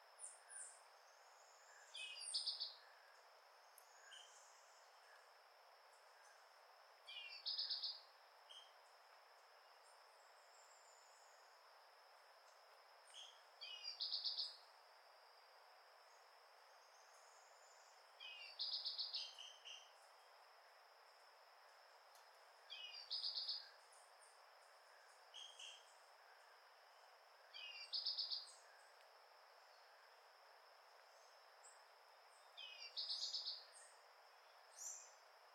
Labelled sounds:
Orange-bellied Euphonia (Euphonia xanthogaster)
- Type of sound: song
- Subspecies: quitensis
- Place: Mindo (near San Carlos), Cantón San Miguel de Los Bancos, Pichincha, Ecuador
- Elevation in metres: 1500
- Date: 2023-08-21 09:00